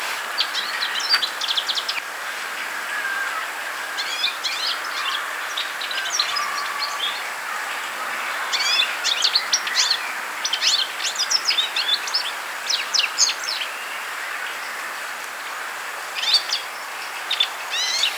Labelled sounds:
European Goldfinch (Carduelis carduelis)
- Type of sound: call, song
- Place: Hägendorf, Olten, Solothurn, Switzerland
- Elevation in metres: 500
- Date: 2015-02-16 09:39